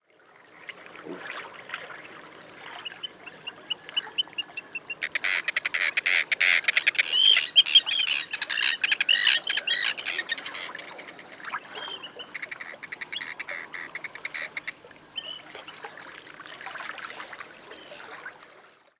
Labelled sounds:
Arctic Tern (Sterna paradisaea)
- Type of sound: alarm call, call, flight call
- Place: Holm, Øksnes, Nordland, Norway
- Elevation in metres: 0
- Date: 2021-06-12 16:25